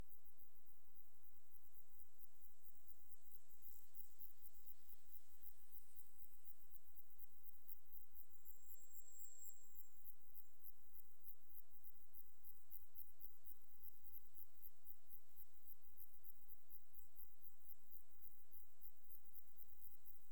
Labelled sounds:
Basque Bush-cricket (Zeuneriana abbreviata)
- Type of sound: calling song
- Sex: male
- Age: adult
- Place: (Pyrénées Atlantiques) Gan, France
- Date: 2020-08-08 10:56